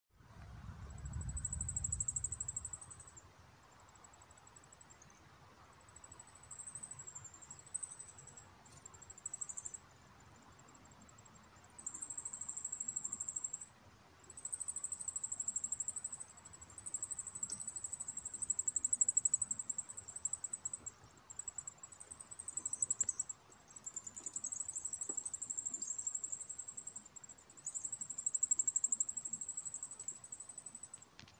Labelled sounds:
Eurasian Wryneck (Jynx torquilla)
- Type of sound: begging call
- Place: Kupina, Općina Oprisavci, Brodsko-posavska županija, Croatia
- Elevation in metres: 80
- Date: 2019-08-18 14:00
- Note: one adult nearby; habitat: small orchard (possible second brood )